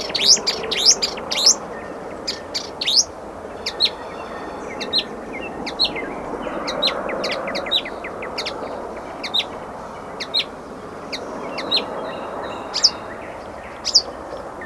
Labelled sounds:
Marsh Warbler (Acrocephalus palustris)
- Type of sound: song